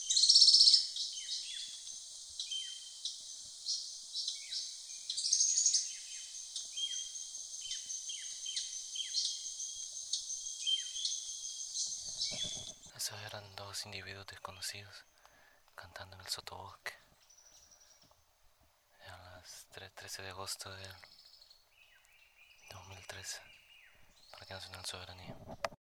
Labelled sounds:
Blue-crowned Manakin (Lepidothrix coronata)
- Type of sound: song